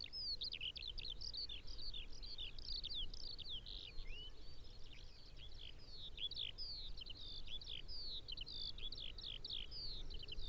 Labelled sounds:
Eurasian Skylark (Alauda arvensis)
- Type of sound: song